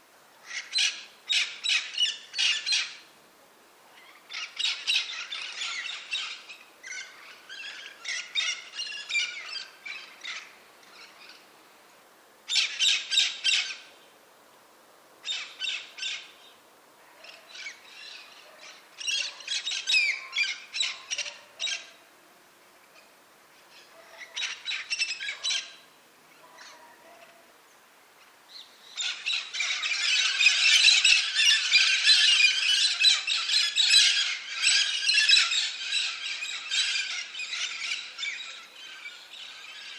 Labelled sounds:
Tucuman Amazon (Amazona tucumana)
- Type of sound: call, flight call
- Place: San Salvador de Jujuy, Doctor Manuel Belgrano, Jujuy, Argentina
- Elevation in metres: 1300
- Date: 2015-07-23 10:30
- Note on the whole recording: Grabado cercanías de Arroyo Los Suspiros - Barrio Chijra - San salvador de Jujuy - Jujuy - Argentina Grandes bandadas de Amazona tucumana recorren los bordes de la ciudad durante el invierno